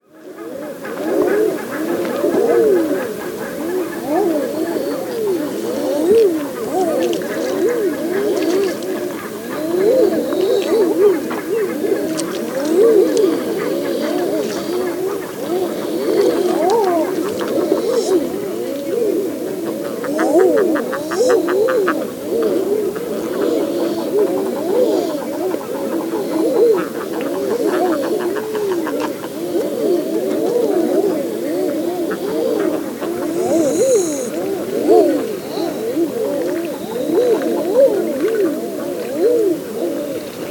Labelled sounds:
Common Eider (Somateria mollissima)
- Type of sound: call
- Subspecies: borealis
- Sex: female, male
- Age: adult
- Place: Longyearbyen, Svalbard, Norway
- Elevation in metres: 20
- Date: 2019-06-14 04:00
- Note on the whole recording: ZOOM F4 TELINGA BREEDING COLONY